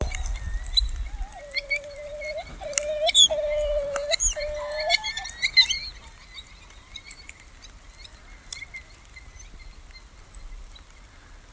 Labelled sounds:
White-headed Petrel (Pterodroma lessonii)
- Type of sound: nocturnal flight call, song
- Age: adult
- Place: Mayes, France
- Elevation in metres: 40
- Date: 2020-02-14 22:00
- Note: Displaying in flight overhead